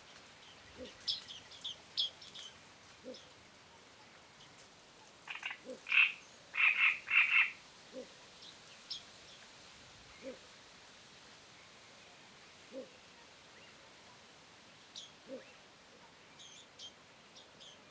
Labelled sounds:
Great Reed Warbler (Acrocephalus arundinaceus)